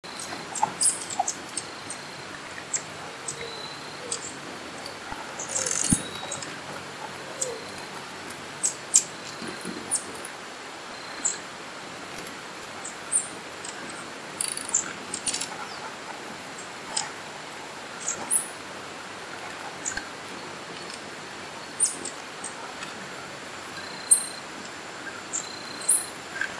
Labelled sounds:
Versicolored Emerald (Chrysuronia versicolor)
- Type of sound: song
- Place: PE Intervales, Ribeirao Grande, São Paulo, Brazil
- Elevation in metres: 950
- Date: 2018-09-11 17:15